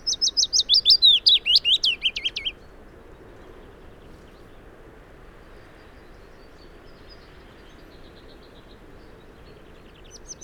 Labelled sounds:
Willow Warbler (Phylloscopus trochilus)
- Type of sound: song